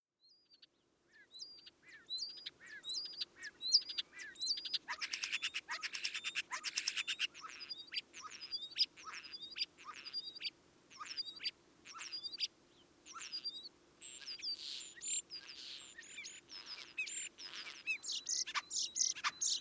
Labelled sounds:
Common Starling (Sturnus vulgaris)
- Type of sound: song
- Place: Håa, Levanger, Nord-Trøndelag, Norway
- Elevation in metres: 10
- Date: 2018-04-09 15:00